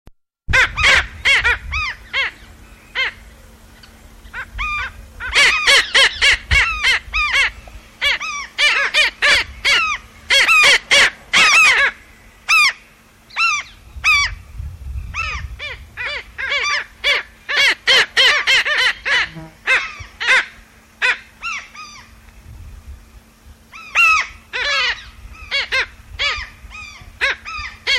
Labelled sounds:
Black Skimmer (Rynchops niger)
- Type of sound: call
- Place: Cocha Cashu, Madre de Dios, Peru
- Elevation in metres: 250
- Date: 2003-08-22
- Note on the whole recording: same recording as XC11805. Calls of the skimmer are more nasal